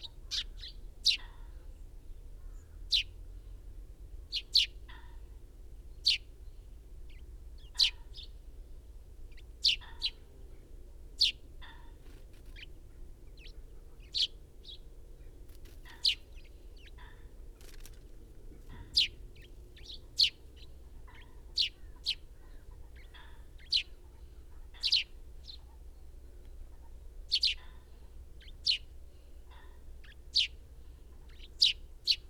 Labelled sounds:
Eurasian Tree Sparrow (Passer montanus)
- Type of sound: call